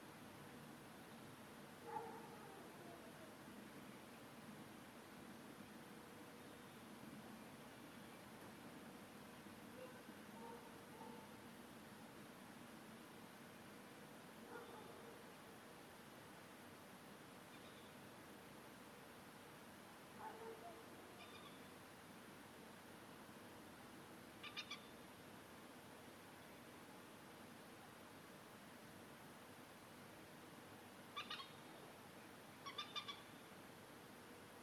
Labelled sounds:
Common Moorhen (Gallinula chloropus)
- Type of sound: NFC, Nocturnal flight call, flight call
- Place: Villelongue-de-la-Salanque, Pyrénées-Orientales, Occitanie, France
- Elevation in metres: 10
- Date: 2019-06-03 01:00